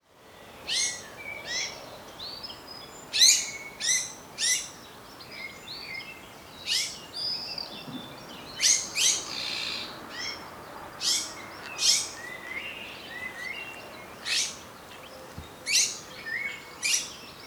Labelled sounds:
Iberian Magpie (Cyanopica cooki)
- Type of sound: call
- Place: Ribeira da Assêca - Ponte São Domingos, Tavira, Faro, Portugal
- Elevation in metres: 10
- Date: 2022-05-08 09:21